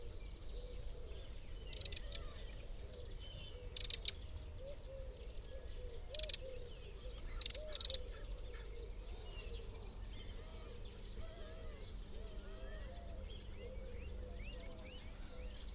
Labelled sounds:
Eurasian Wren (Troglodytes troglodytes)
- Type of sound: call
- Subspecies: troglodytes
- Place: Ryedale District (near Helperthorpe), North Yorkshire, England, United Kingdom
- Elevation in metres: 06
- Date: 2019-03-09 07:31
- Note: Wren call ... not filtered ... lavalier mics clipped to hedge ... background noise